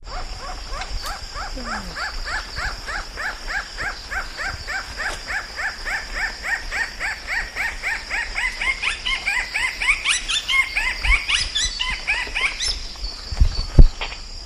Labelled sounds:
Speckled Boobook (Ninox punctulata)
- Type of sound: call
- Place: Palolo, Sulawesi Tengah, Indonesia
- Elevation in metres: 750
- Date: 2012-06-26